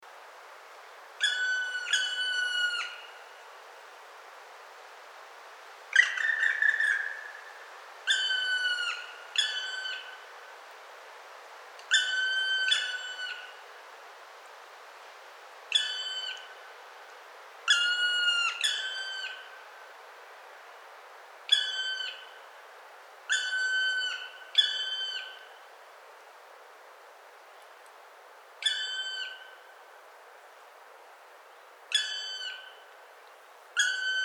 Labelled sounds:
Black Woodpecker (Dryocopus martius)
- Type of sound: call
- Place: Kurjenrahka NP, Åbo, Southwest Finland, Finland
- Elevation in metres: 80
- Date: 2017-08-24 15:00
- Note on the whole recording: Two birds feeding on dead treetrunk